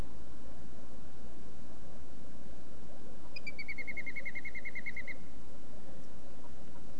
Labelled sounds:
Little Grebe (Tachybaptus ruficollis)
- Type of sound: call
- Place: Wellerlooi, Bergen, Hamert, Pikmeeuwenwater, Netherlands
- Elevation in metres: 30
- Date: 2022-03-26 22:18